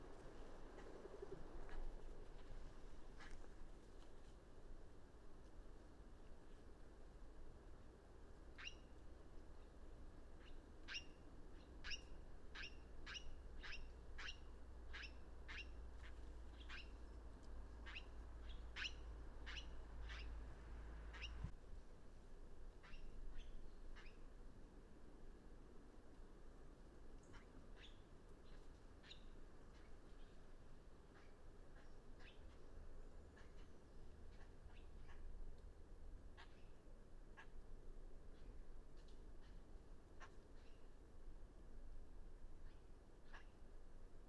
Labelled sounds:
Unicolored Jay (Aphelocoma unicolor)
- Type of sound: call